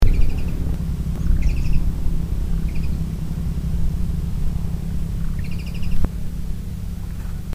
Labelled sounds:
White-throated Babbler (Argya gularis)
- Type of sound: call
- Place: Bagan, Myanmar
- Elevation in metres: 125
- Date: 2011-01-12 09:00